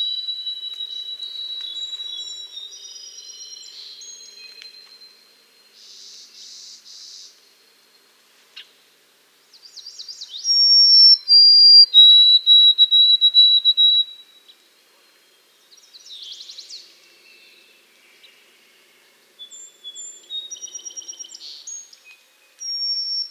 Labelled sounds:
White-throated Sparrow (Zonotrichia albicollis)
- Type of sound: song